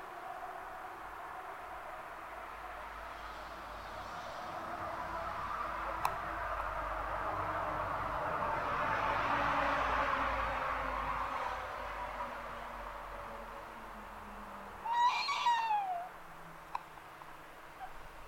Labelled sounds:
Tawny Owl (Strix aluco)
- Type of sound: subsong